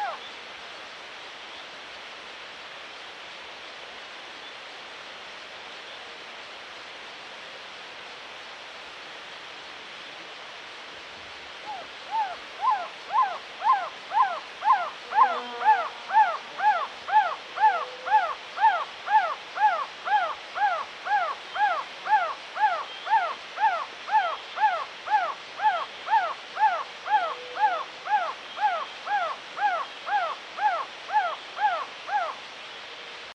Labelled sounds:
Black-tailed Trogon (Trogon melanurus)
- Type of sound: song